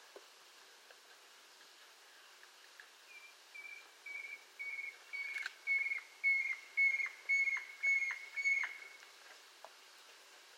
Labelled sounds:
Eared Quetzal (Euptilotis neoxenus)